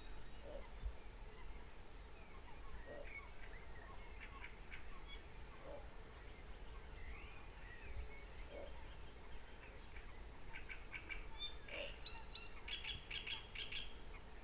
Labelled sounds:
Little Bittern (Ixobrychus minutus)
- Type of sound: song